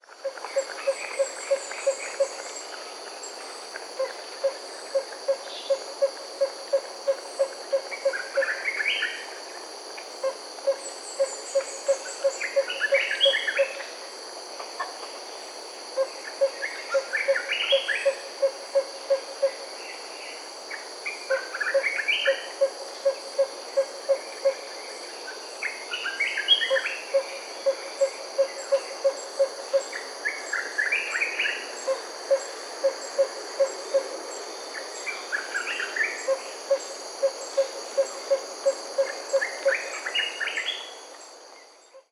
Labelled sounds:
Red-crowned Barbet (Psilopogon rafflesii)
- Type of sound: call, song
- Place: Upper Peirce Forest, Singapore
- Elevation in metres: 40
- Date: 2021-04-05 07:30